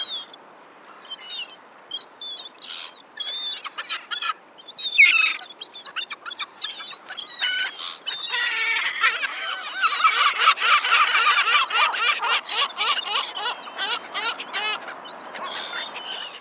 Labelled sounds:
Lesser Black-backed Gull (Larus fuscus)
- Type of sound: call, flight call, long call
- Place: Reykjavík, Capital Region, Iceland
- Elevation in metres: 0
- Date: 2018-08-17 14:00